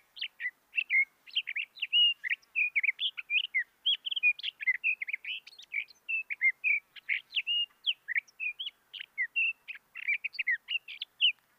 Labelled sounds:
Sage Thrasher (Oreoscoptes montanus)
- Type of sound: song